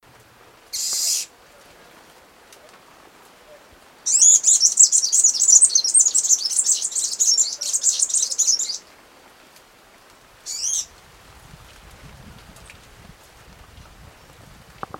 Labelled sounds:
Newton's Sunbird (Anabathmis newtonii)
- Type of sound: song
- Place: Bom Successo, Sao Tome
- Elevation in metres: 1200
- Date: 2016-08-01 06:56